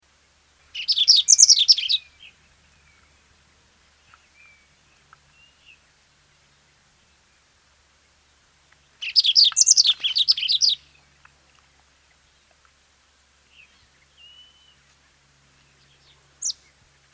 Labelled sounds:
White-bellied Canary (Crithagra dorsostriata)
- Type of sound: song
- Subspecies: maculicollis
- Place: Aledeghi plains, Afar, Ethiopia
- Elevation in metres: 900
- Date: 2015-12-11